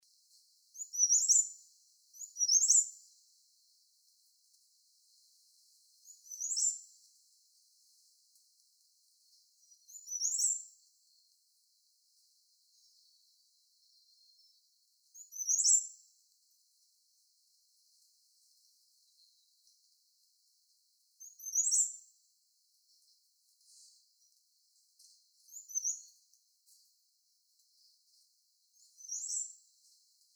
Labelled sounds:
Cabanis's Wren (Cantorchilus modestus)
- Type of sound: song
- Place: Heredia, Heredia, Heredia Province, Costa Rica
- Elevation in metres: 1100
- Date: 2014-03-19 09:30